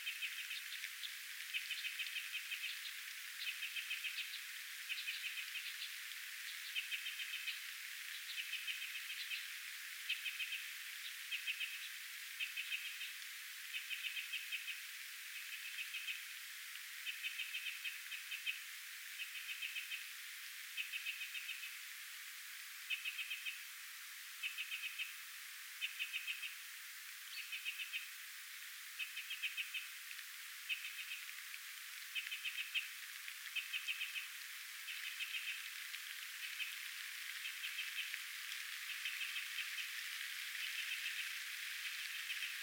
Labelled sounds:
Red Crossbill (Loxia curvirostra)
- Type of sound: call